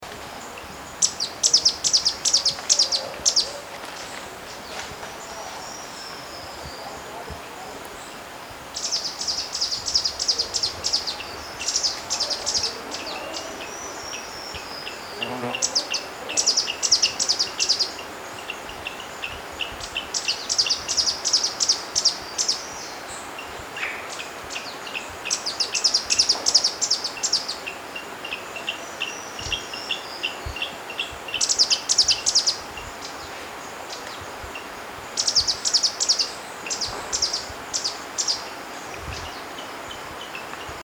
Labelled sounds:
Streak-capped Antwren (Terenura maculata)
- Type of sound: song
- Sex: female
- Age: adult
- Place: Paraibuna, São Paulo, Brazil
- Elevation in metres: 800
- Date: 2020-06-09 08:00